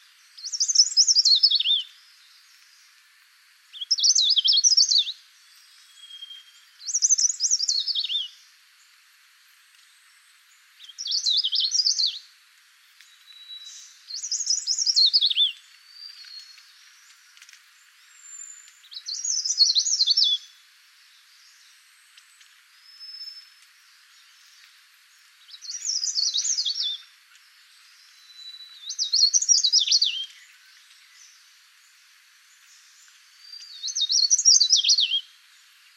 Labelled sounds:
Negros Leaf Warbler (Phylloscopus nigrorum)
- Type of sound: song
- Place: Mount Kitanglad Range Natural Park (near Malaybalay City), Bukidnon, Northern Mindanao, Philippines
- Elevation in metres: 1900
- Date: 2016-03-25 06:30